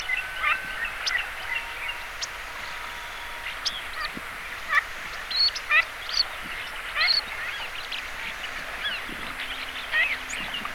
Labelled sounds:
Least Sandpiper (Calidris minutilla)
- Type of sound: call
- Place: Teotitlan, Oaxaca, Mexico
- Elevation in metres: 1500
- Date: 2001-03-21 10:30
- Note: ID certainty 100%. (Archiv. tape 126 side A track 10 seq. B)